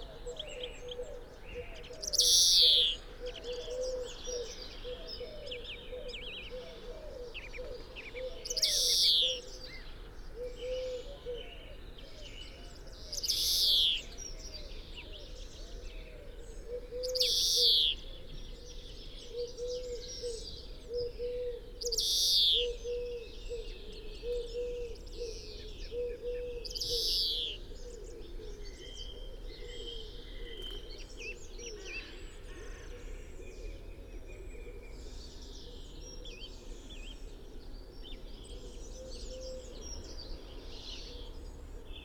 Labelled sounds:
European Greenfinch (Chloris chloris)
- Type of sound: call